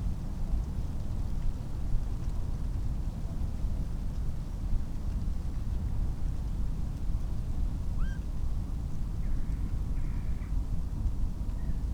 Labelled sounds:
Fieldfare (Turdus pilaris)